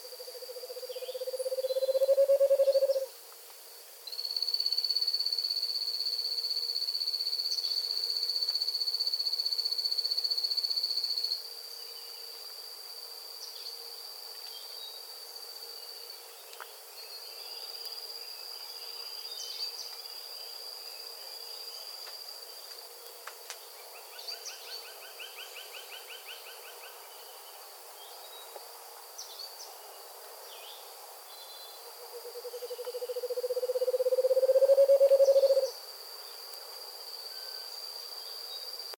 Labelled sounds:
Scaled Antpitta (Grallaria guatimalensis)
- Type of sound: song